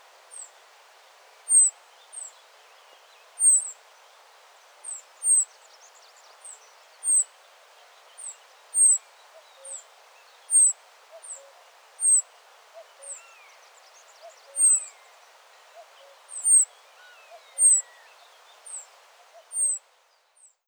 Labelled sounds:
Rock Bunting (Emberiza cia)
- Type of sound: alarm call